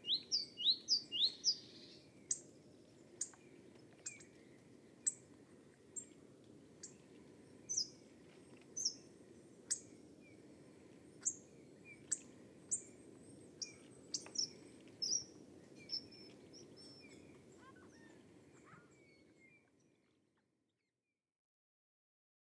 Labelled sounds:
Hawfinch (Coccothraustes coccothraustes)
- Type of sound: song